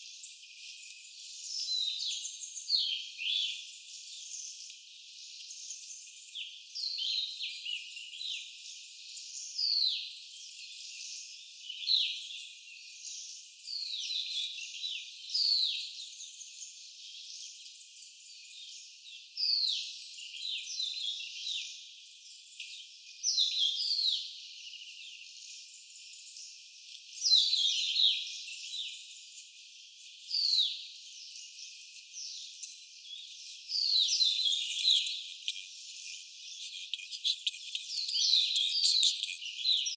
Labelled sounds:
Madagascar Wagtail (Motacilla flaviventris)
- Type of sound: call